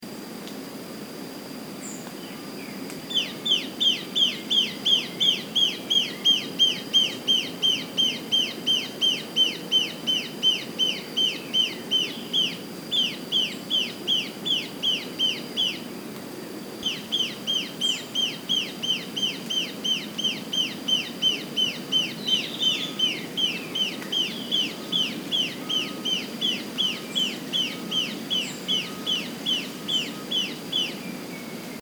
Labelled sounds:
Crescent-chested Puffbird (Malacoptila striata)
- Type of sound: call
- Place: Serra de Itabirito, Itabirito, Minas Gerais, Brazil
- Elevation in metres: 1300
- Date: 2010-11-03 17:15